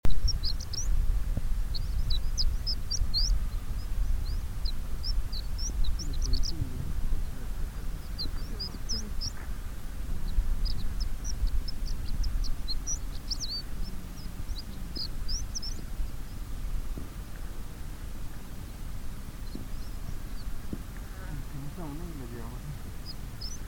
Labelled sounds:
Horned Lark (Eremophila alpestris)
- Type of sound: song
- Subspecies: peregrina
- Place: Toca, Boyacá, Colombia
- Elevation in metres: 2700
- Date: 2016-04-24 11:45